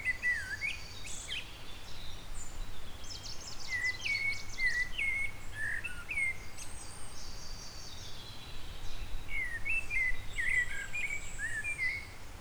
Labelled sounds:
Common Blackbird (Turdus merula)
- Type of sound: song